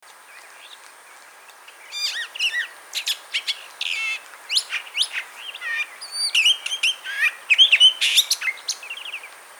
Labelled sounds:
Long-billed Thrasher (Toxostoma longirostre)
- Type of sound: song
- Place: Three Rivers, Live Oak County, Texas, United States
- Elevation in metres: 60
- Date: 2014-04-25 10:50
- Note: This was an unusually short song. Something startled the bird, and he stopped singing